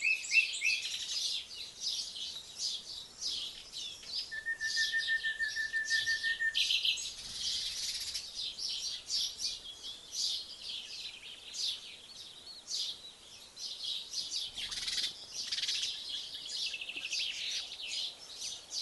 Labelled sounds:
House Sparrow (Passer domesticus)